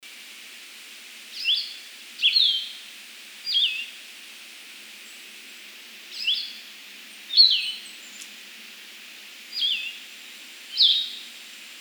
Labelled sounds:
Blue-headed Vireo (Vireo solitarius)
- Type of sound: song
- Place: Roan Mountain, Carter County, Tennessee, United States
- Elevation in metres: 800
- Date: 2016-08-04 14:42